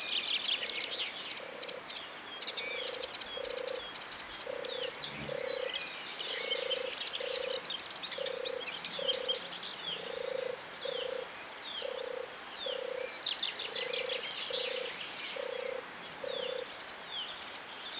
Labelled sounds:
European Turtle Dove (Streptopelia turtur)
- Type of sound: call, song
- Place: Lesvos, North Aegean Region, Decentralized Administration of the Aegean, Greece
- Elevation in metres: 20
- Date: 2023-05-04 10:05